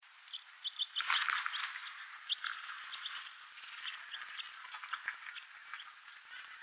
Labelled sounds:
Red Crossbill (Loxia curvirostra)
- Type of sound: flight call
- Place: P.N. Cascada de Basaseachic, Chihuahua, Mexico
- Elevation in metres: 2100
- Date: 2021-08-13 08:34
- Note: pair perched, calling after taking off in flight; messy recording; closer to Type 6 than anything else, but did not look especially large-billed in the field